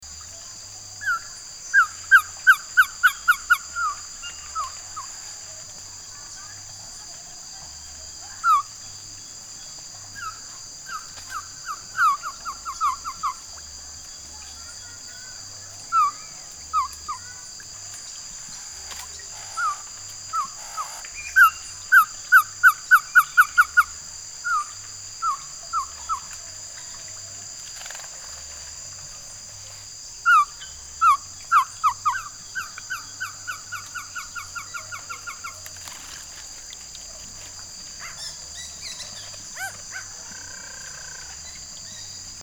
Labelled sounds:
Blackish-grey Antshrike (Thamnophilus nigrocinereus)
- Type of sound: call, song
- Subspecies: cinereoniger
- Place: Mitu, Vaupes, Colombia
- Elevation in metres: 190
- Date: 2011-06-12 16:30